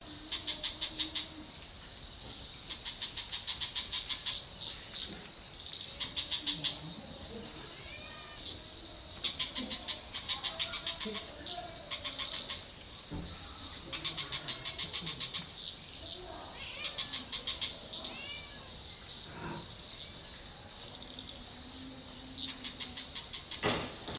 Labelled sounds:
Brown Shrike (Lanius cristatus)
- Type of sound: call
- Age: adult
- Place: Baduraliya Bus Stand (near Kamburawala), Kalutara, Western Province, Sri Lanka
- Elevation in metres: 30
- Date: 2020-04-15 06:30